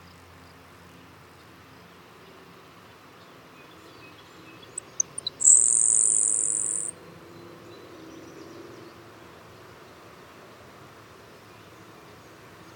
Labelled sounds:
Grasshopper Sparrow (Ammodramus savannarum)
- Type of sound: song
- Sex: male
- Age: adult
- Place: Milford Town (near Amherst), Hillsborough County, New Hampshire, United States
- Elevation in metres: 70
- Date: 2021-06-05 14:30